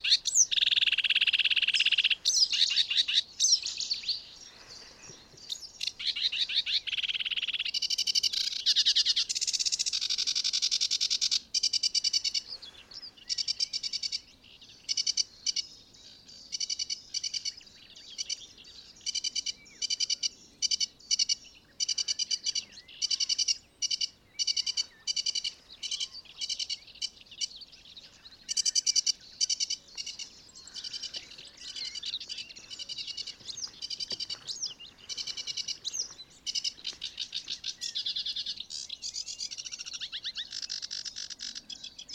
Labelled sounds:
Sedge Warbler (Acrocephalus schoenobaenus)
- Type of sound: song
- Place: Observatoire de la Réserve Naturelle de l'Estuaire de la Seine (near Gonfreville-l'Orcher), Seine-Maritime, Normandie, France
- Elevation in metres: 10
- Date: 2022-04-26 09:11